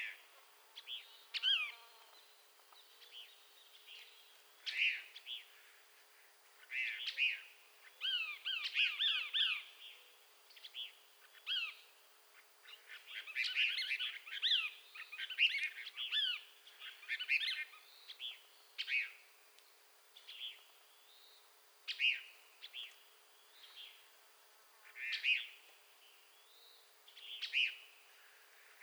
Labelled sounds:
Cassin's Kingbird (Tyrannus vociferans)